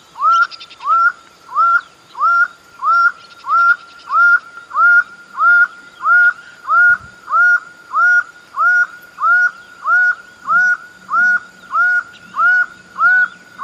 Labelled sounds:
Laughing Falcon (Herpetotheres cachinnans)
- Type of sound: song